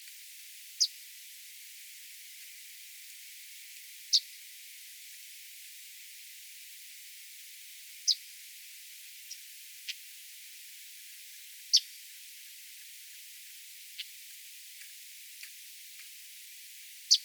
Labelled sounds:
Cretzschmar's Bunting (Emberiza caesia)
- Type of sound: call, flight call
- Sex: male
- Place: Tochni, Larnaka, Cyprus
- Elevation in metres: 100
- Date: 2016-08-01 07:30
- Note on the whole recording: calls of a male feeding on the ground about 10 m from recordist, last three calls are given during flight, when the bird took off